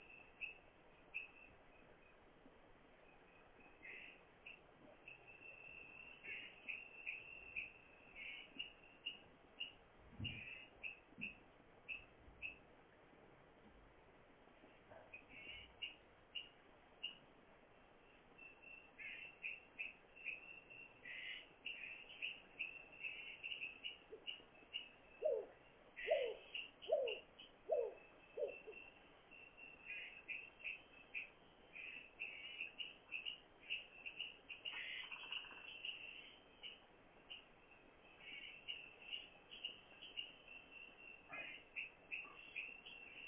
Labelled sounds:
Mottled Owl (Strix virgata)
- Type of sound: song